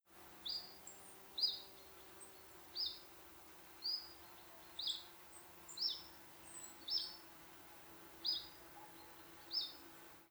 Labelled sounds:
Common Chiffchaff (Phylloscopus collybita)
- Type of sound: call
- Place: Sönnerstgrundet, Umeå, Västerbottens län, Sweden
- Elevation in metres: 0
- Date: 2017-09-27 07:00